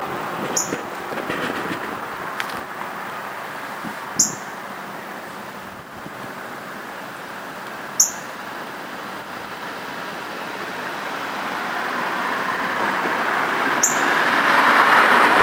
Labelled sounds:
Northern Cardinal (Cardinalis cardinalis)
- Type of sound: call
- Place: Peterborough, Peterborough County, Ontario, Canada
- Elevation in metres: 220
- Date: 2016-08-02 07:30